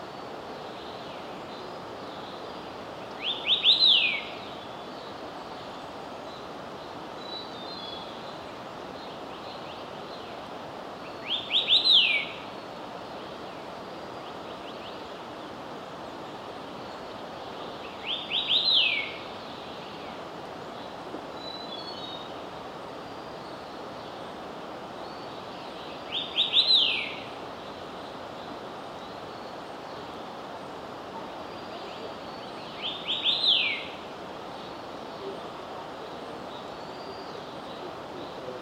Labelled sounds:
White-eared Sibia (Heterophasia auricularis)
- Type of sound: song
- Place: Lugu Township, Nantou County, Taiwan Province, Taiwan
- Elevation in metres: 1200
- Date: 2016-06-28 07:26